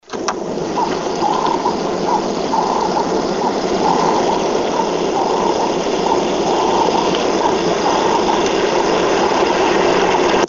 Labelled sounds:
Ring-necked Dove (Streptopelia capicola)
- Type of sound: song
- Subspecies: capicola
- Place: Ceres, Western Cape, South Africa
- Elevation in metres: 1100
- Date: 2008-01-17
- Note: Not the best quality recording, made in the grounds of our hotel with a tape dictaphone converted to digital